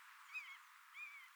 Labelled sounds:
Long-legged Buzzard (Buteo rufinus)
- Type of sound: call
- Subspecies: rufinus
- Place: Lesbos, North Aegean Region, Decentralized Administration of the Aegean, Greece
- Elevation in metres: 360
- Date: 2021-06-27 08:30